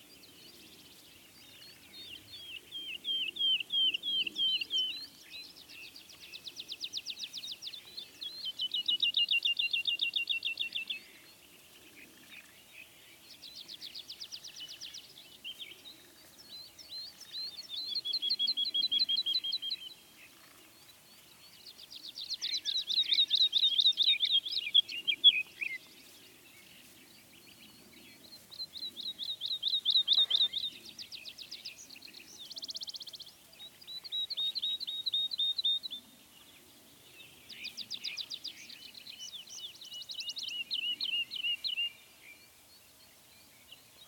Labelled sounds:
Woodlark (Lullula arborea)
- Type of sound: song
- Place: Grenchen, Lebern, Solothurn, Switzerland
- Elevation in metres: 1400
- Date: 2021-05-29 06:30